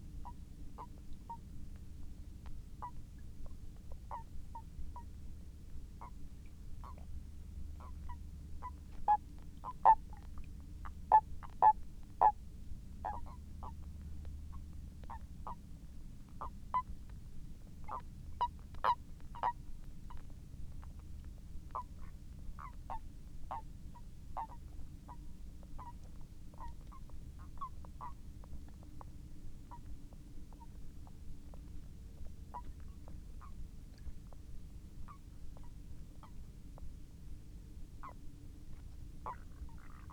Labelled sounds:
Common Toad (Bufo bufo)
- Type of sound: advertisement call